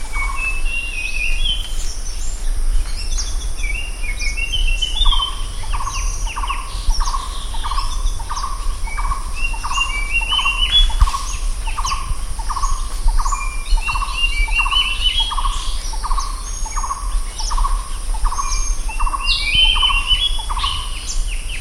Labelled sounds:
Pale Blue Flycatcher (Cyornis unicolor)
- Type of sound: song